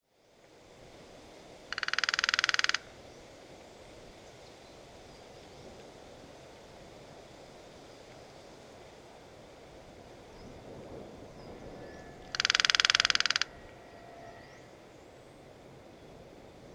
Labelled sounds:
Lesser Spotted Woodpecker (Dryobates minor)
- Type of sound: drumming
- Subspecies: amurensis
- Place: Muchinka, Russian Federation
- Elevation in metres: 160
- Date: 2016-05-19 07:11